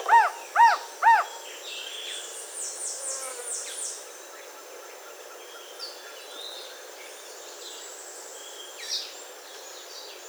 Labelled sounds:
Ecuadorian Trogon (Trogon mesurus)
- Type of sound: song